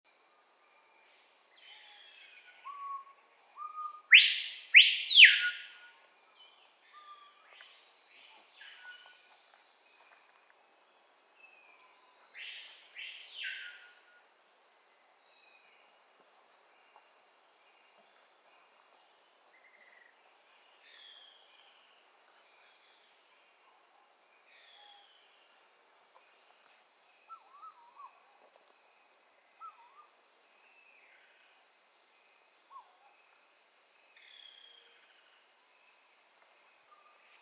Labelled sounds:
Screaming Piha (Lipaugus vociferans)
- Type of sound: call, song
- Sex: male
- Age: adult
- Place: Sadiri Lodge, Bolivia
- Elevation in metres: 800
- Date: 2023-11-04 11:16
- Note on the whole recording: not seen; interval shortened at 0:41, then a loud, ringing call that builds up; shortened at 0:57 for a series of warm-up notes followed by a song that was not completed